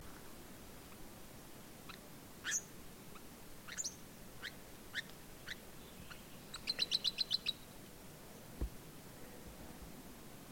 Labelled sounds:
Scale-throated Earthcreeper (Upucerthia dumetaria)
- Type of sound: song
- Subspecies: hypoleuca
- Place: San Pedro de Atacama, El Loa, Antofagasta, Chile
- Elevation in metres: 2400
- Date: 2019-10-17 08:30